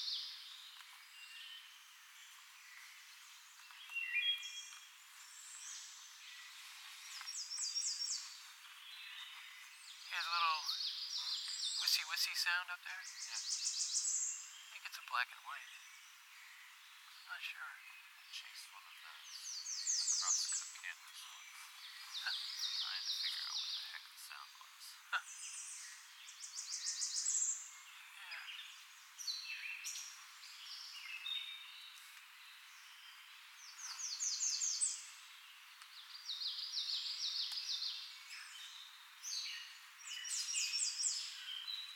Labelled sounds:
Black-and-white Warbler (Mniotilta varia)
- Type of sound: song